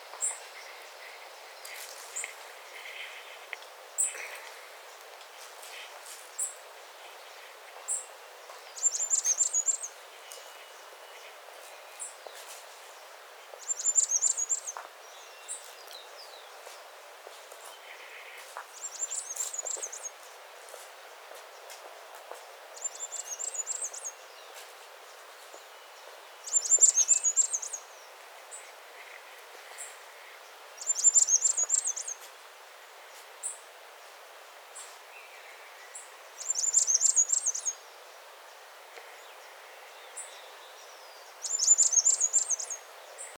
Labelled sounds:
Slaty Flowerpiercer (Diglossa plumbea)